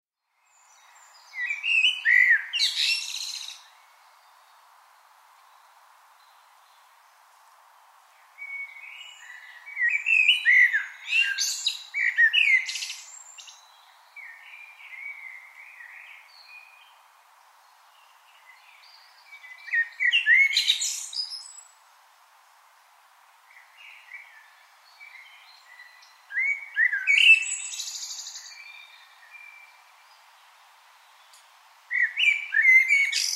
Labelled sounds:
Common Blackbird (Turdus merula)
- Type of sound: song
- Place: Haagse Bos W, Den Haag, ZH, Netherlands
- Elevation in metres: 0
- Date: 2013-06-19 22:05